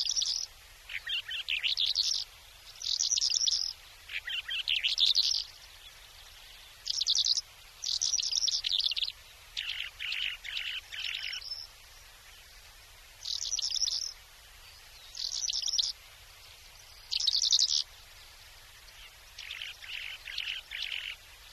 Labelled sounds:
Mediterranean Short-toed Lark (Alaudala rufescens)
- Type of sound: song